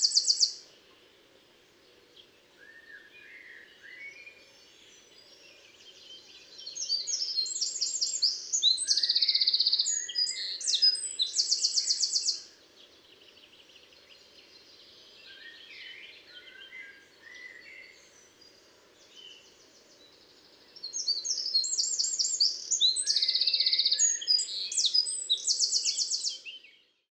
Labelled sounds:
Eurasian Wren (Troglodytes troglodytes)
- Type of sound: song